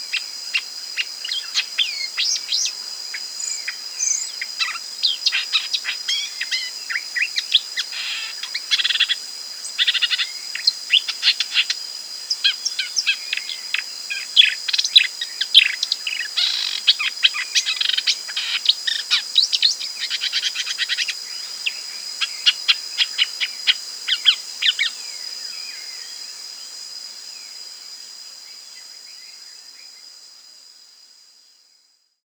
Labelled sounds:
Marsh Warbler (Acrocephalus palustris)
- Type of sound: song